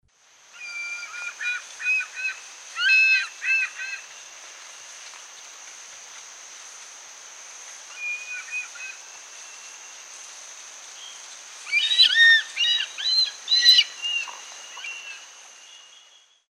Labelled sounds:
Black-and-chestnut Eagle (Spizaetus isidori)
- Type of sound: flight call
- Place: Pichincha: Mindo area, Ecuador
- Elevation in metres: 1400